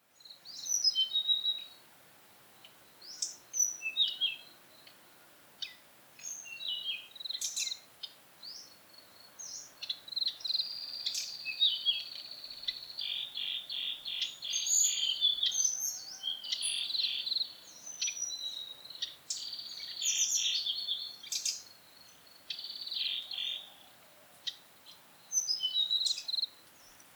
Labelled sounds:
Hainan Blue Flycatcher (Cyornis hainanus)
- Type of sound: call, song
- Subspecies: hainanus
- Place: Nong Sa Ngai, Phonsavang, Vientiane Province, Laos
- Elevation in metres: 170
- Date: 2024-01-14 07:45
- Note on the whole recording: 2-3 ind. singing